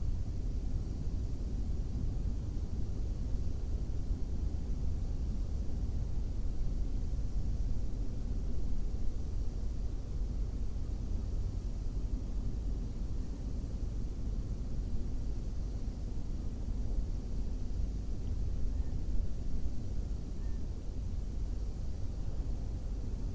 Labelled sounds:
Greater White-fronted Goose (Anser albifrons)